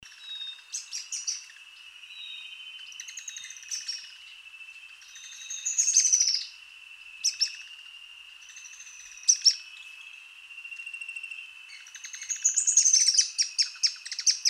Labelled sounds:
Streak-capped Spinetail (Cranioleuca hellmayri)
- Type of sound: song
- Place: road towards San Lorenzo ridge, above El Dorado, Santa Marta, Magdalena, Colombia
- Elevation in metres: 2300
- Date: 2019-05-31 10:35